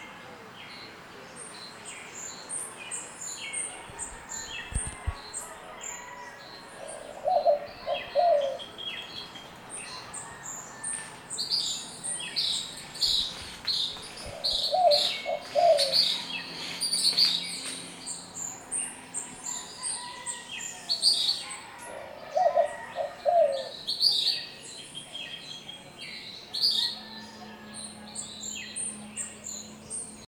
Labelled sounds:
White-winged Dove (Zenaida asiatica)